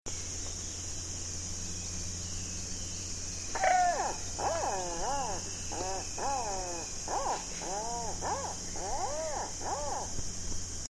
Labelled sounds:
Large Green Pigeon (Treron capellei)
- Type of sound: call
- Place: Meratus, East Kalimantan, Borneo, Indonesia
- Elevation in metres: 150
- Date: 1997-09-03
- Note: Small group